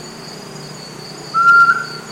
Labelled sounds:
Sulawesi Scops Owl (Otus manadensis)
- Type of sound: call
- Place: Tangkoko Nature Reserve, Sulawesi, Indonesia
- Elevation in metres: 10
- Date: 2013-09-18 19:30